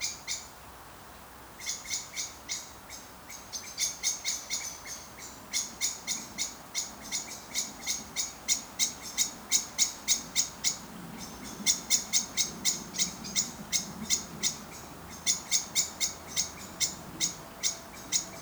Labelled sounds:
Common Blackbird (Turdus merula)
- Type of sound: call